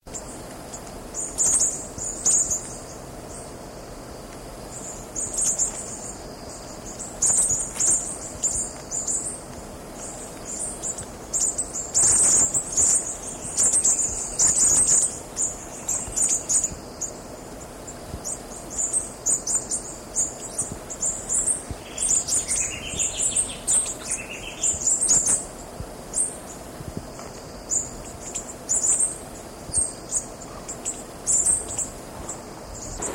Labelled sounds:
Plum-faced Lorikeet (Oreopsittacus arfaki)
- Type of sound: song
- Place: Darnell Ridge, Freeport, Papua, Indonesia
- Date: 2002-04-12 06:40